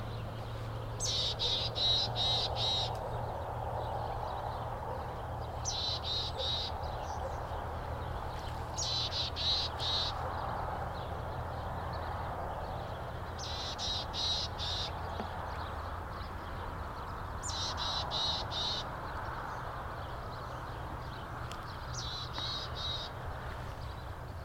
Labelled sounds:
Mountain Chickadee (Poecile gambeli)
- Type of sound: call